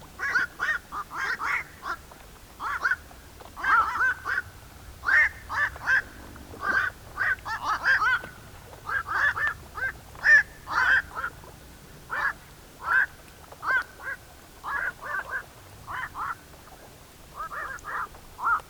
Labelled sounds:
Black-crowned Night Heron (Nycticorax nycticorax)
- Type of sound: nocturnal flight call